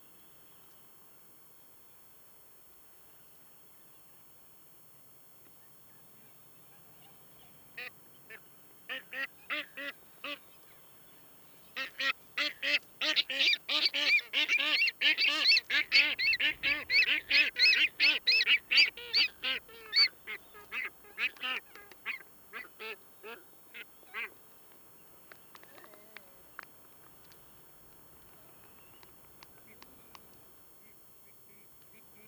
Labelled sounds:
Black-footed Albatross (Phoebastria nigripes)